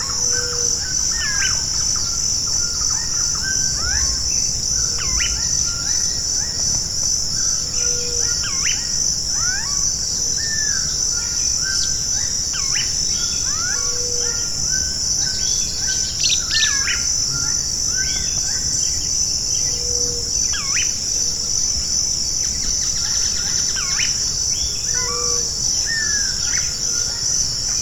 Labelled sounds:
Black-billed Thrush (Turdus ignobilis)
- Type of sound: song
- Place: Isla Boca Orton, Pando/Beni, BO, Bolivia
- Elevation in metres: 150
- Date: 2005-11-13 07:44